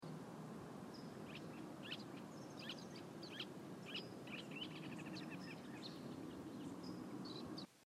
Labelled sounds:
Semipalmated Plover (Charadrius semipalmatus)
- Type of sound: call
- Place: Devereux Slough, Santa Barbara County, California, United States
- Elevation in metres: 0
- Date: 2019-08-08 11:00
- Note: Adult aggressive towards other Semipalmated Plovers foraging nearby. Call repeated many times. Unusual at this time of year and place